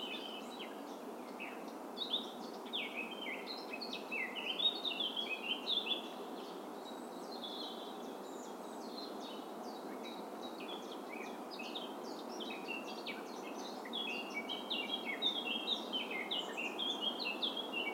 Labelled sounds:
Eurasian Blackcap (Sylvia atricapilla)
- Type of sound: song